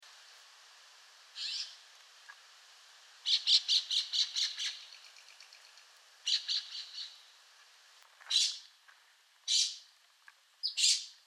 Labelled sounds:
Woodhouse's Scrub Jay (Aphelocoma woodhouseii)
- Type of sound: call, flight call
- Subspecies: nevadae
- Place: Guadalupe Canyon, Hidalgo County, New Mexico, United States
- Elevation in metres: 1300
- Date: 2020-08-22 12:11